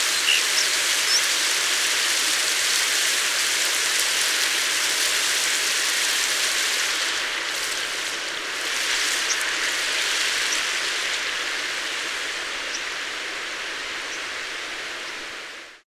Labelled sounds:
White-throated Dipper (Cinclus cinclus)